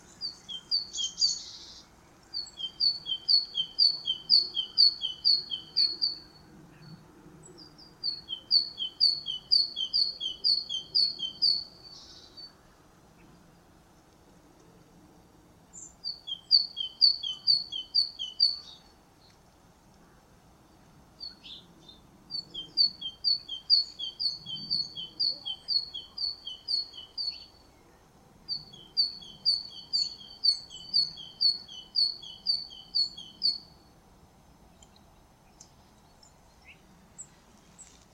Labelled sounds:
Great Tit (Parus major)
- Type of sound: song
- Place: Handschuhsheimer Feld, (near Heidelberg), Baden-Württemberg, Germany
- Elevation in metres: 110
- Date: 2023-11-30 10:53